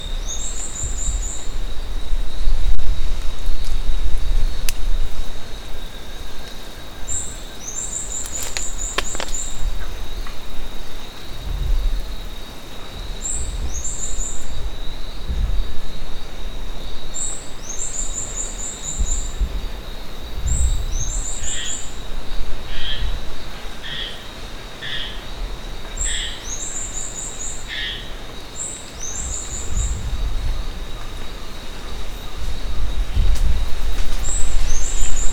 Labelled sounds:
White-chinned Sapphire (Chlorestes cyanus)
- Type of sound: song
- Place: Cachuela Esperanza, Beni, BO, Bolivia
- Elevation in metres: 150
- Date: 2005-10-06 09:00
- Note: track T22. Habitat: Degraded, riverine, viney, low stature forest. Weather: Overcast; light rain. Perch height: 5m. Distance to observer: 12m. Id-ed by: Voice. Sex of main vocalizer: ?. Number vocalizing: 1